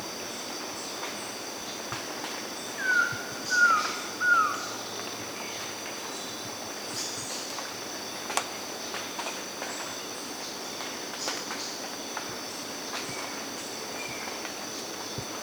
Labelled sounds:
Black-throated Trogon (Trogon rufus)
- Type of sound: song
- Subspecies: tenellus
- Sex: male
- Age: adult
- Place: Teleférico, Rain Forest, Pococí, Limón Province, Costa Rica
- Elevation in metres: 420
- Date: 2024-02-04 07:30